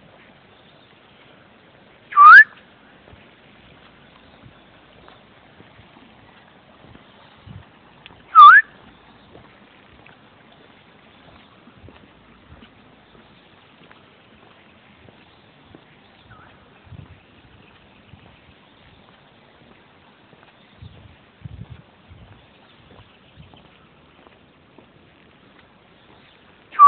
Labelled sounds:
Short-tailed Nighthawk (Lurocalis semitorquatus)